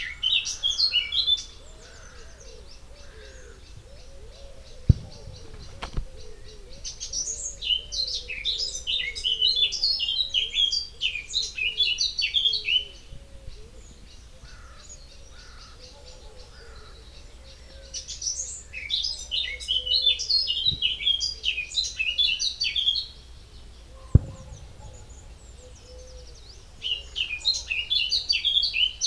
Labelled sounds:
Eurasian Blackcap (Sylvia atricapilla)
- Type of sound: song
- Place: Ryedale District (near Helperthorpe), North Yorkshire, England, United Kingdom
- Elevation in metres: 80
- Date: 2016-07-04 06:30